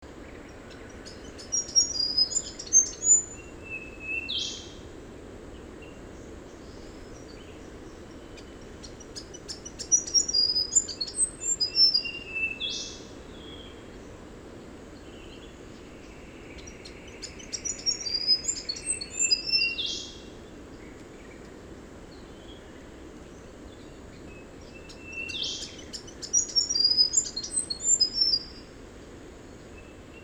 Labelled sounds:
Grey Fantail (Rhipidura albiscapa)
- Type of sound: song
- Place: Benaraby, Queensland, Australia
- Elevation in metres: 50
- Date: 2011-10-28 11:00